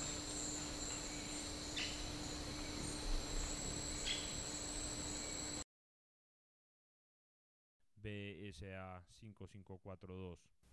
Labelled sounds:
Ochre-bellied Flycatcher (Mionectes oleagineus)